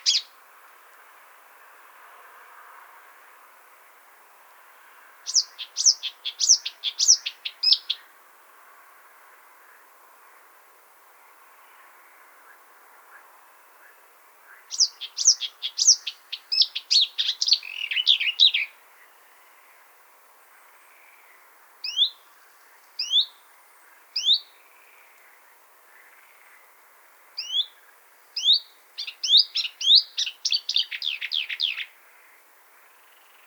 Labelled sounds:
Marsh Warbler (Acrocephalus palustris)